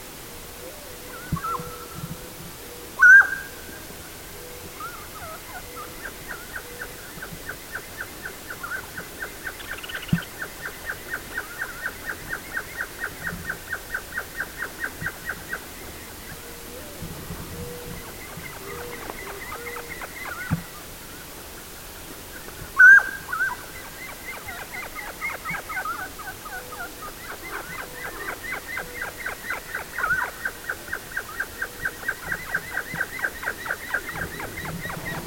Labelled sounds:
Mountain Quail (Oreortyx pictus)
- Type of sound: call